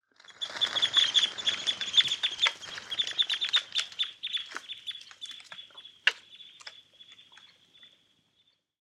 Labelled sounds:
Parrot Crossbill (Loxia pytyopsittacus)
- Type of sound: flight call
- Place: Bäcksjön, Umeå, Västerbottens län, Sweden
- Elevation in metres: 70
- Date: 2023-12-28 09:00
- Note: SNR 56dB (ISO/ITU). Call type N21